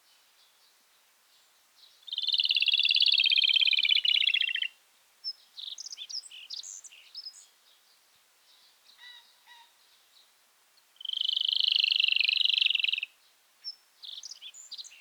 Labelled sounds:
Rufous-tailed Robin (Larvivora sibilans)
- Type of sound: song
- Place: Muraviovka Park, Russian Federation
- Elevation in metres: 120
- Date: 2017-05-15 07:00